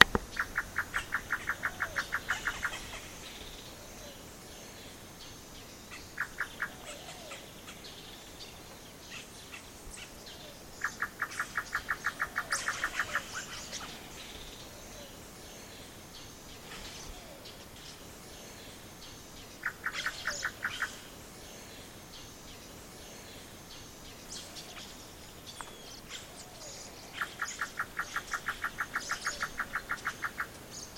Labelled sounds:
Northern Slaty Antshrike (Thamnophilus punctatus)
- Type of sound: song
- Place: Surama Eco-Lodge, Guyana
- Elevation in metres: 90
- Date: 2019-10-07 16:00